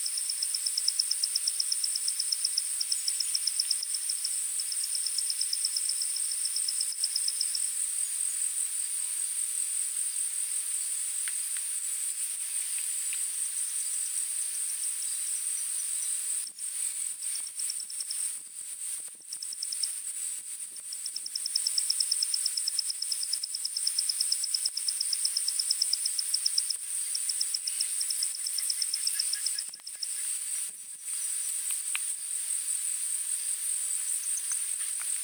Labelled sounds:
Standard-winged Nightjar (Caprimulgus longipennis)
- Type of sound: call